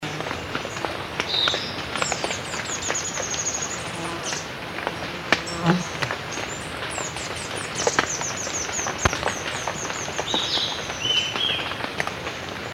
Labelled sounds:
Handsome Flycatcher (Nephelomyias pulcher)
- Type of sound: call, calls
- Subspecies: bellus
- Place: Napo: 'Cabañas San Isidro', 1-2 km SW Cosanga, Ecuador
- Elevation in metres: 2100
- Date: 1997-03-11 07:20